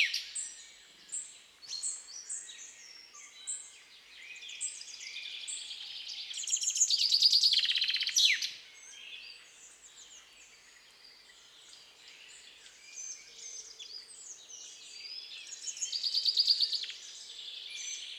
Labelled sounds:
Common Chaffinch (Fringilla coelebs)
- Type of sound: song